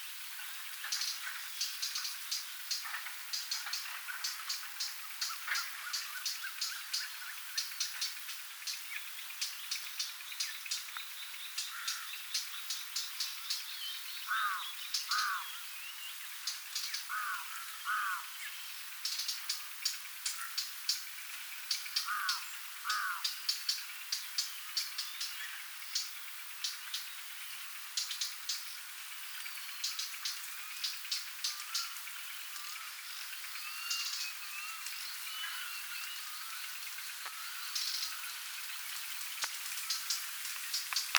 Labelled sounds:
Thick-billed Warbler (Arundinax aedon)
- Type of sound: call
- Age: adult
- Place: Thap Yao (near Bangkok), Lat Krabang, Krung Thep Maha Nakhon, Thailand
- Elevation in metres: 0
- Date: 2024-02-24 10:59